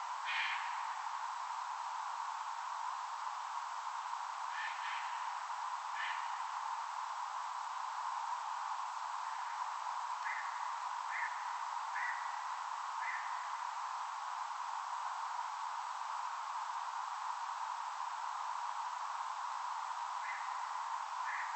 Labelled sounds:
Eurasian Jay (Garrulus glandarius)
- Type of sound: call